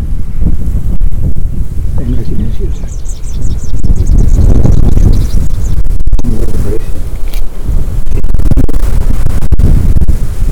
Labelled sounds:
Greater Yellow Finch (Sicalis auriventris)
- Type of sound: song